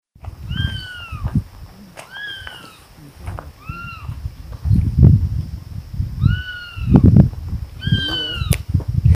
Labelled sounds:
Black-and-chestnut Eagle (Spizaetus isidori)
- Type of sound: alarm call
- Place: Paraje Loma Chata, Jujuy., Argentina
- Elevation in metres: 1600
- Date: 2023-09-02 13:30